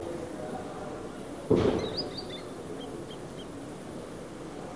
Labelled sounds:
Green Sandpiper (Tringa ochropus)
- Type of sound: call, flight call
- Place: Driel, Overbetuwe, Gelderland, Netherlands
- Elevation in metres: 10
- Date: 2019-08-24 00:15